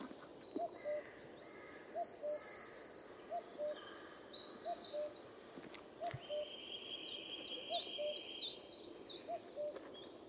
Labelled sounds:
Common Cuckoo (Cuculus canorus)
- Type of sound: song
- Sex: male
- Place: Flines-lès-Mortagne, Nord, Hauts-de-France, France
- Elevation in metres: 50
- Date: 2021-04-13 09:47